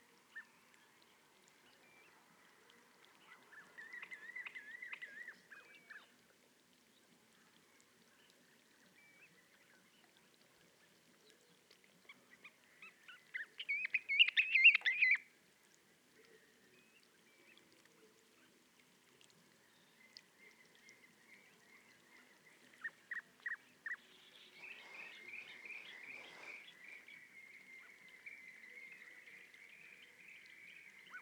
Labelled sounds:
Common Ringed Plover (Charadrius hiaticula)